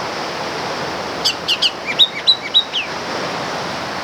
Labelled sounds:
Bullock's Oriole (Icterus bullockii)
- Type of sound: call
- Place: Dorostkar Park (near Reno), Washoe County, Nevada, United States
- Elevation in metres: 1400
- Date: 2017-05-01 16:03